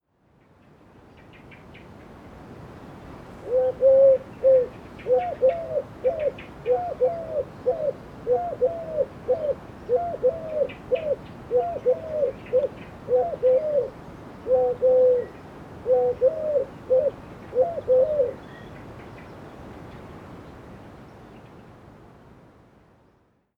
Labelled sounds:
Eurasian Collared Dove (Streptopelia decaocto)
- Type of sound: song
- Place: Luz de Tavira, Tavira, Faro, Portugal
- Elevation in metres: 0
- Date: 2020-01-17 14:56